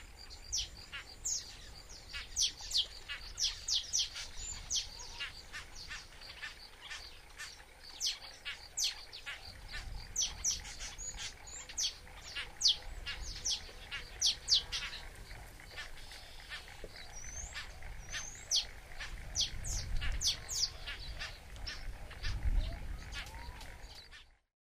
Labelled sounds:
Black-headed Weaver (Ploceus melanocephalus)
- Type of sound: call